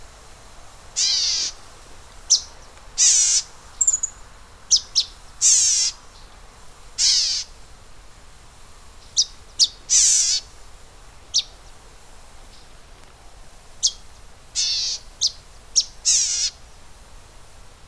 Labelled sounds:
White-lored Gnatcatcher (Polioptila albiloris)
- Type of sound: call